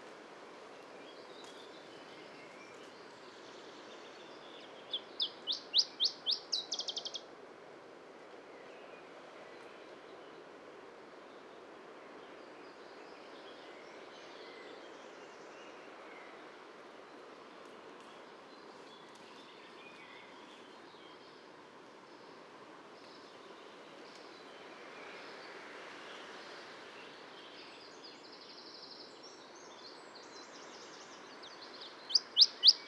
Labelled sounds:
Iberian Chiffchaff (Phylloscopus ibericus)
- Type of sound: song